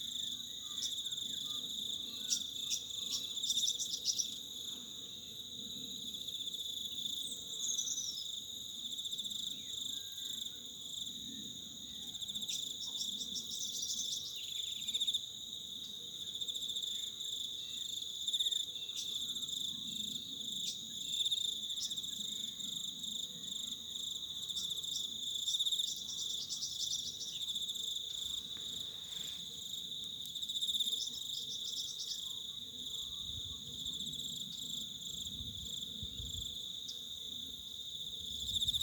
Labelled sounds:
Tawny Grassbird (Cincloramphus timoriensis)
- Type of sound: song